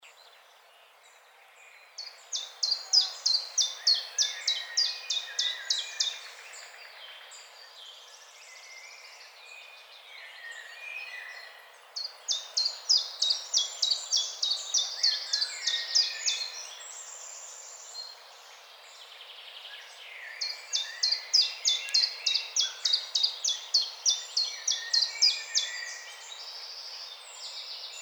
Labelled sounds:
Common Chiffchaff (Phylloscopus collybita)
- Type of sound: song
- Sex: male
- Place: Opinogóra Górna (near Patory), Ciechanów County, Masovian Voivodeship, Poland
- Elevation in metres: 130
- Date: 2013-05-09 10:30